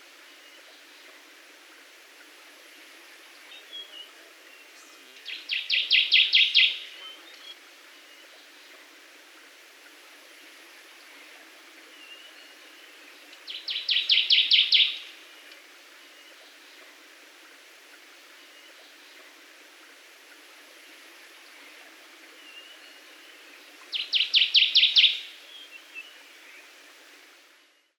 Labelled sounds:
Evergreen Forest Warbler (Bradypterus lopezi)
- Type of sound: song